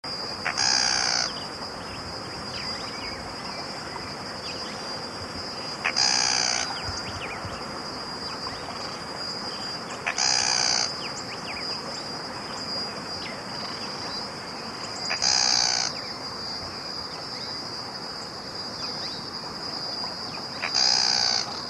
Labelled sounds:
Slaty Elaenia (Elaenia strepera)
- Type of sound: alarm call
- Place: Chuquisaca: 7 km N Sopachuy, Bolivia
- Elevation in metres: 2300
- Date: 1997-10-25 10:00
- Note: After playback of song.Ref: NK CLXVIIB 225-231